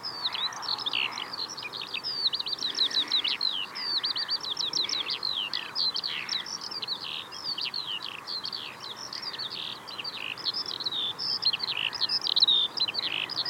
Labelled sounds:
Eurasian Skylark (Alauda arvensis)
- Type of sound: song